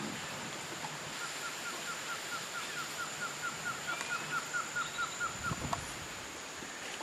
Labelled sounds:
Blue-crowned Trogon (Trogon curucui)
- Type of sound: song
- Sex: male
- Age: adult
- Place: Monte Alegre Rio Paranã-Comunidade Sucuri-Bocão, Brazil
- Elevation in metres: 340
- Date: 2023-04-11 10:10
- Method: in the hand